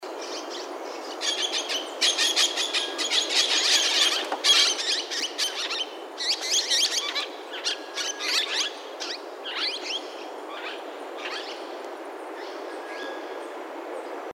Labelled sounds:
Bald Parrot (Pyrilia aurantiocephala)
- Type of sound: flight call
- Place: Pousada Rio Azul, PA, Brazil
- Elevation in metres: 220
- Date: 2007-07-31 08:21
- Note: flock of 8 birds in flight